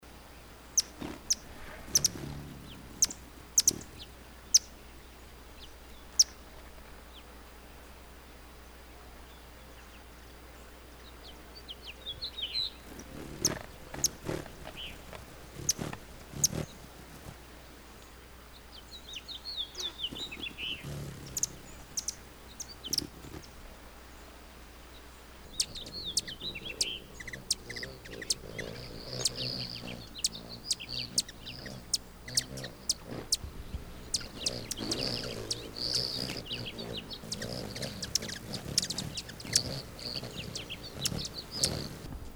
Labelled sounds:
Rivoli's Hummingbird (Eugenes fulgens)
- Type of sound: call
- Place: Portal, Arizona, United States
- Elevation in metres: 1400
- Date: 2013-04-18 17:17
- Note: intervals shortened; no Magnificent calls between about 21 and 37 seconds